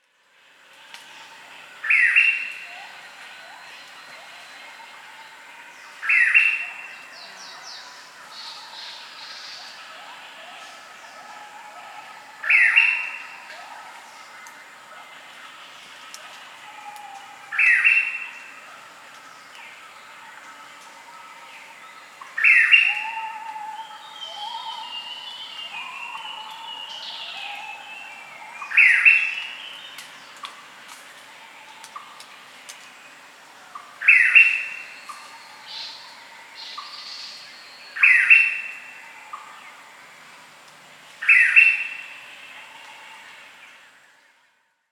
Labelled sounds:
Blue Pitta (Hydrornis cyaneus)
- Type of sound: song
- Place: near Pha Kluay Mai Campground, Khao Yai National Park, Nakhon Ratchasima, Thailand
- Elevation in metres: 700
- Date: 2016-04-26 08:30